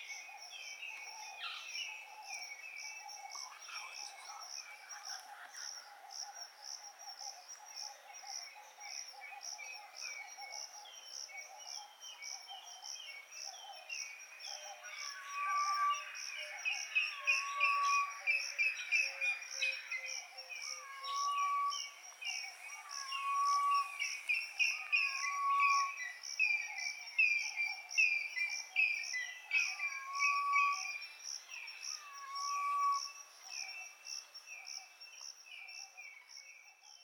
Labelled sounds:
Grey-headed Bushshrike (Malaconotus blanchoti)
- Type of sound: call, song
- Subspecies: blanchoti
- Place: Forêt de Sangako, Toubacouta, Senegal
- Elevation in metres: 20
- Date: 2019-12-25 08:30
- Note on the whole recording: Presumed pair, same as XC514753